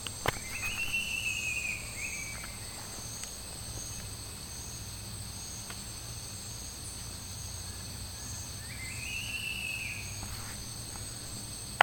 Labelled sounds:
Bright-rumped Attila (Attila spadiceus)
- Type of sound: song
- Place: La Selva Biological Station, Costa Rica
- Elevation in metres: 50
- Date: 2018-03-12 09:30